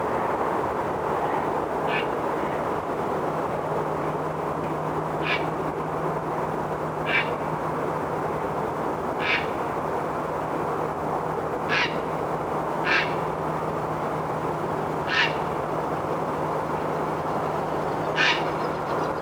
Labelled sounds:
Purple Heron (Ardea purpurea)
- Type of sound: nocturnal flight call
- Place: Longjumeau, Essonne, Île-de-France, France
- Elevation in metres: 40
- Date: 2021-04-12 00:00